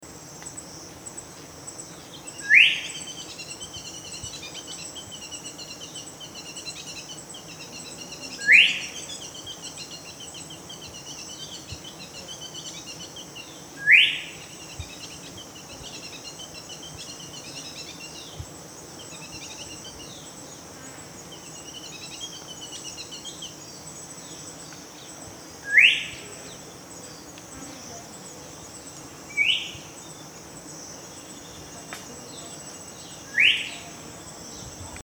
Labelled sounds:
Yellow-throated Whistler (Pachycephala macrorhyncha)
- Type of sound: call
- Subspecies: compar
- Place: Leti Moa Lakor, Maluku Barat Daya, Maluku, Indonesia
- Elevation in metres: 90
- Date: 2013-10-23 18:11
- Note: A possible future split - the males are drab, look like the female. Although not seen, the whistler seems like the only species present likely to have made this call